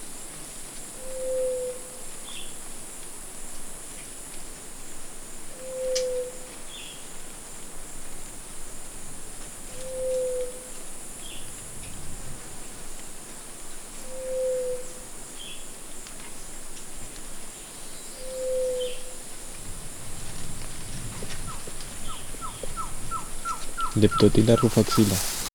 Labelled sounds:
Grey-fronted Dove (Leptotila rufaxilla)
- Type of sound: song